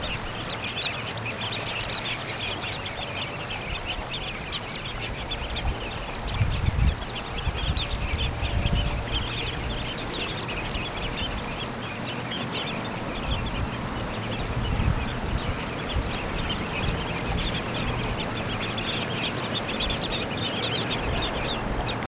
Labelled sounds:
Red-necked Stint (Calidris ruficollis)
- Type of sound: call
- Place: Jongdal Flats, Jeju-do, South Korea
- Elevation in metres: 0
- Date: 2016-08-28 16:00